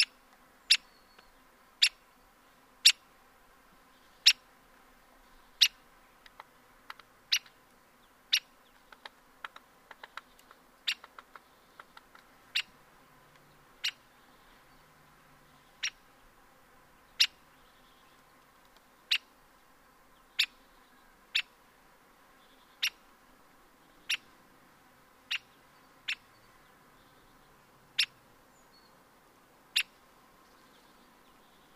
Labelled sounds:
White-winged Woodpecker (Dendrocopos leucopterus)
- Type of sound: call